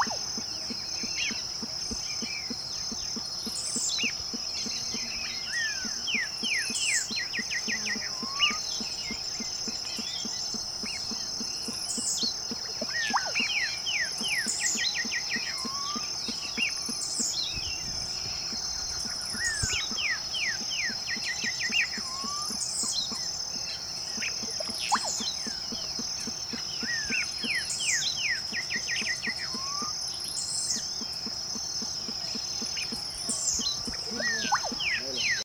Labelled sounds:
Paint-billed Crake (Neocrex erythrops)
- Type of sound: call